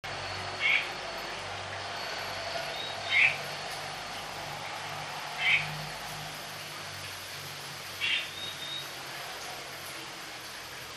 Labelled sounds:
Variable Oriole (Icterus pyrrhopterus)
- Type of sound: call
- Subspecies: valenciobuenoi
- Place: Santa Rita do Novo Destino, Goiás, Chácara Jayrson, Brazil
- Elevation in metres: 500
- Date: 2018-09-23 5:51